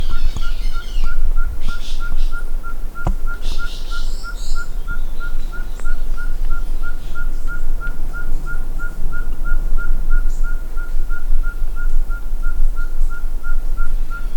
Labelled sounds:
Andean Pygmy Owl (Glaucidium jardinii)
- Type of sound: song
- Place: Manantial track, Cerro Blanco Reserve, 8km WSW Otavalo, Imbabura Province, Ecuador
- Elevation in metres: 3200
- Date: 2016-12-14 10:30
- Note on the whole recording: Sunny, little wind. Interandean montane cloud forest with tall trees (up to 25m) and chusquea